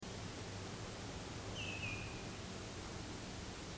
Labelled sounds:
Common Greenshank (Tringa nebularia)
- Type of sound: flight call
- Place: Leno, Provincia di Brescia, Lombardia, Italy
- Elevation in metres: 70
- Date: 2021-08-29 05:00